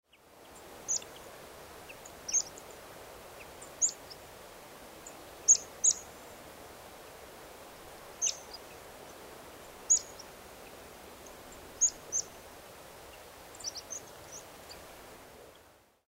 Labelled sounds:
Meadow Pipit (Anthus pratensis)
- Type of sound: call
- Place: Zeereep k34, Meijendel, Wassenaar, ZH, Netherlands
- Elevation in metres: 15
- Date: 2011-10-11 08:25